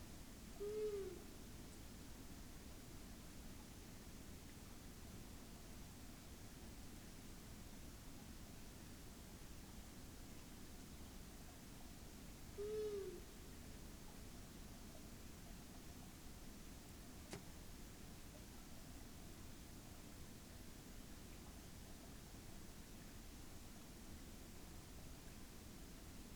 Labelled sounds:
Long-eared Owl (Asio otus)